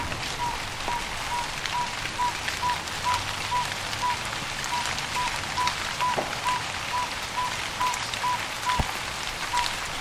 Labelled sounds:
Unspotted Saw-whet Owl (Aegolius ridgwayi)
- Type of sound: call
- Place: Quezaltenango, Quetzaltenango, Guatemala
- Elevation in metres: 2600
- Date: 2016-12-14 20:00